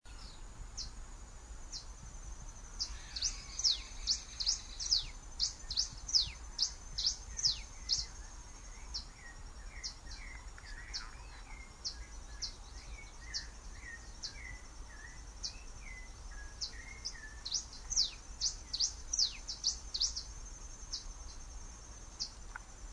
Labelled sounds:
Black-and-rufous Warbling Finch (Poospiza nigrorufa)
- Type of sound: call, song
- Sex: female, male
- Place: Reserva Otamendi, Campana, Buenos Aires, Argentina
- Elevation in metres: 20
- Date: 2001-12-16 17:00
- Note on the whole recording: Songs and calls of one finch of unknown sex